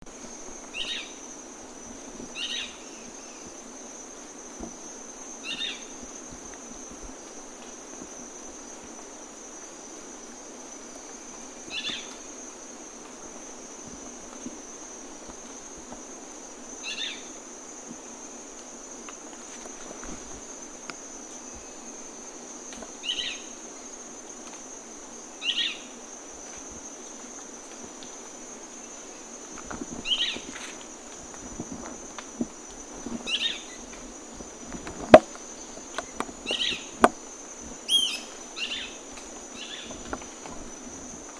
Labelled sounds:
Dusky-capped Flycatcher (Myiarchus tuberculifer)
- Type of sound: call
- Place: Taquara - Belmonte, Bahia, Brazil
- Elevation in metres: 220
- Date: 2014-05-27 06:30
- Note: FCF01020 - Fonoteca Casa da Floresta